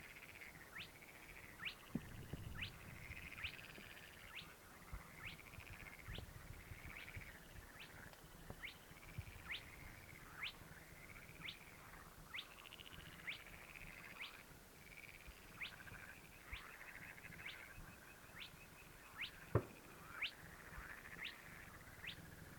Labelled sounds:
Spotted Crake (Porzana porzana)
- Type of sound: song